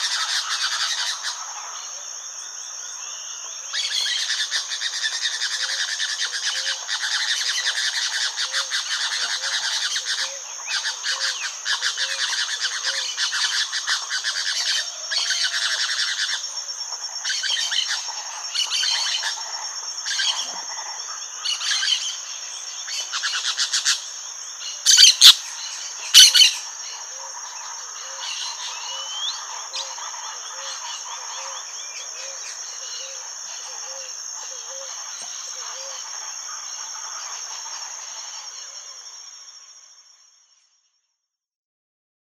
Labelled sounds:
Orange-chinned Parakeet (Brotogeris jugularis)
- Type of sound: call